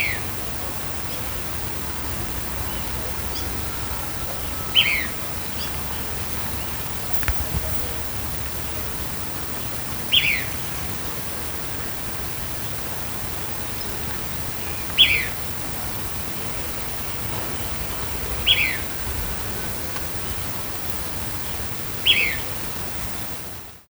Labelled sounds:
Chilean Elaenia (Elaenia chilensis)
- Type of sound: song